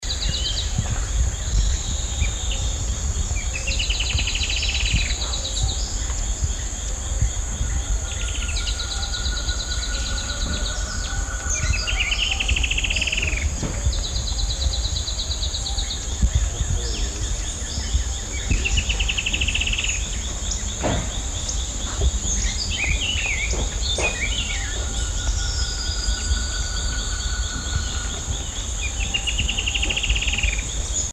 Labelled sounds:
Pygmy Antwren (Myrmotherula brachyura)
- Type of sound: song
- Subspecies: brachyura
- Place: Orellana: 'Maxus' road km 37 (27 km SSE Pompeya), Ecuador
- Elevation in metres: 250
- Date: 1994-11-06